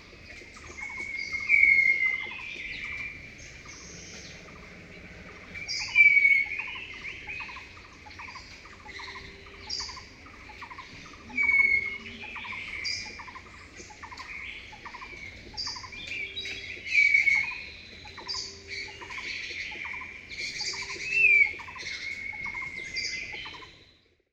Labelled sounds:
Silver-breasted Broadbill (Serilophus lunatus)
- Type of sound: song